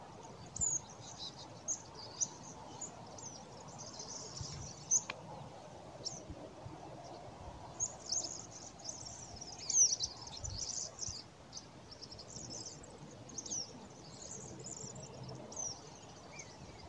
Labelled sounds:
Red-throated Pipit (Anthus cervinus)
- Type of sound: call, flight call
- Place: Divoševci, Općina Velika Kopanica, Brod-Posavina County, Croatia
- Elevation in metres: 80
- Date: 2021-10-03 09:00